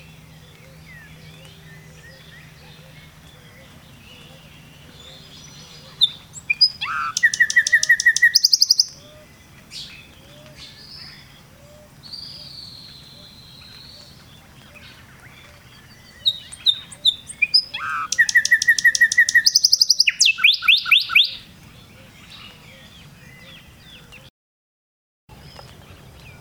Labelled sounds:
Banded Wren (Thryophilus pleurostictus)
- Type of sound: song